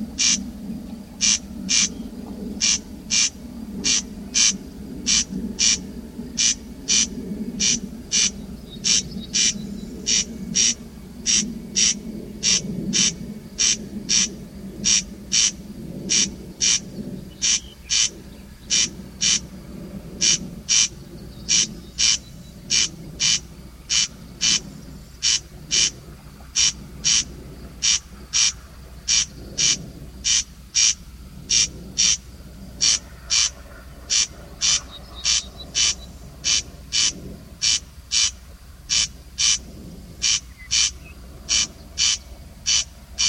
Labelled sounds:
Corn Crake (Crex crex)
- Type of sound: song